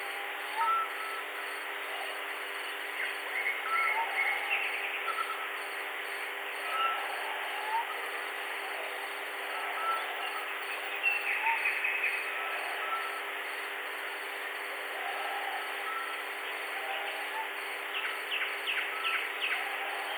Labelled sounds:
Tawny Owl (Strix aluco)
- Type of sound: song